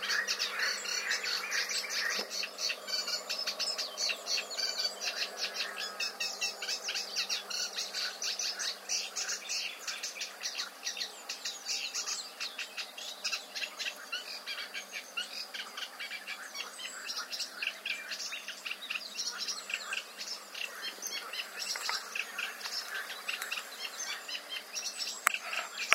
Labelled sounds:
Eurasian Reed Warbler (Acrocephalus scirpaceus)
- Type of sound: song